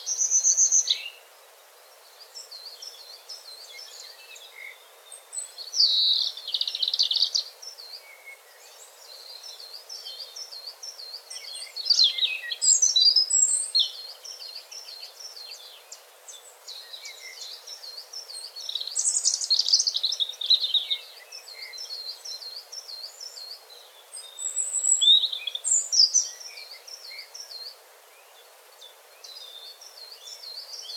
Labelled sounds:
European Robin (Erithacus rubecula)